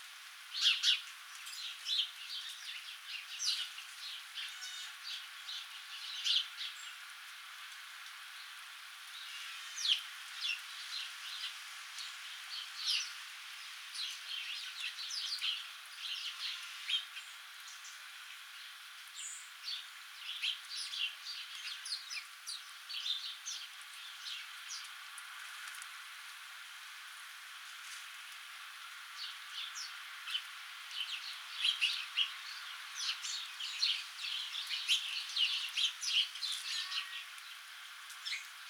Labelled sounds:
House Sparrow (Passer domesticus)